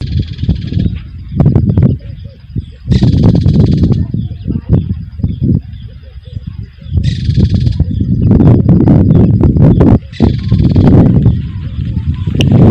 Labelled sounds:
Grey-headed Kingfisher (Halcyon leucocephala)
- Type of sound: call
- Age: adult
- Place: Mandegee farm, oloitoktok, Kenya
- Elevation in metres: 1500
- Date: 2020-12-01 15:03